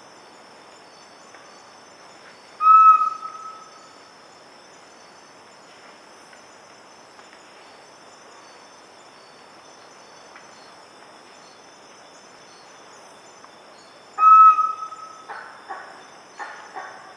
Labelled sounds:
Sulawesi Scops Owl (Otus manadensis)